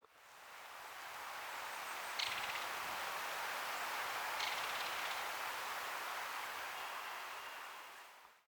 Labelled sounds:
Belted Kingfisher (Megaceryle alcyon)
- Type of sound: call
- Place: Valley Forge National Historical Park, Montgomery County, Pennsylvania, United States
- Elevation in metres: 60
- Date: 2017-01-15 13:39